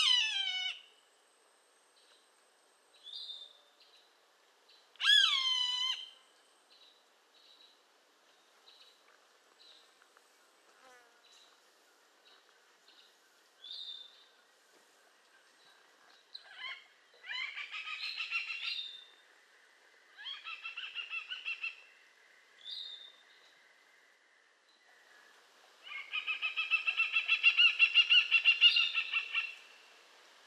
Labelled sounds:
Roadside Hawk (Rupornis magnirostris)
- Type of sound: call